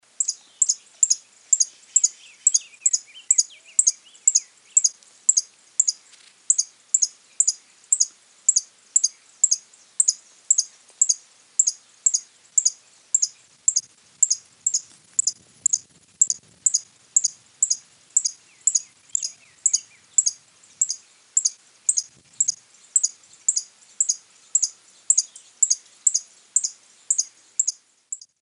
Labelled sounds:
Green-crowned Plovercrest (Stephanoxis lalandi)
- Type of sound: song
- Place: Itatiaia National Park. Agulhas Negras road, Brazil
- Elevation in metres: 2115
- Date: 1998-10-15 10:49
- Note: Brejo da Lapa. Marsh with scattered low vegetation. Male perched on bush, 2 m from ground